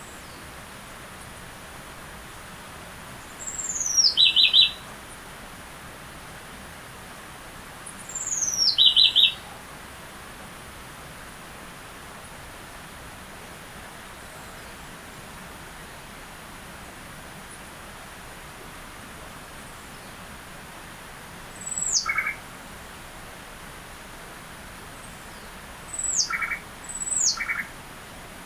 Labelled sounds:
Bay Wren (Cantorchilus nigricapillus)